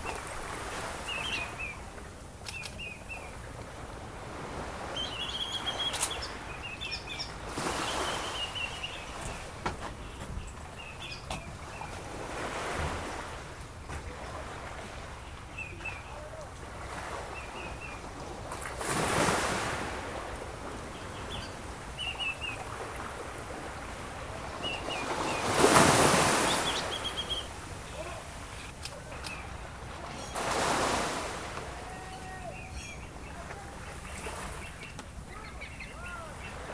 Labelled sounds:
Little Bronze Cuckoo (Chrysococcyx minutillus)
- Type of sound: call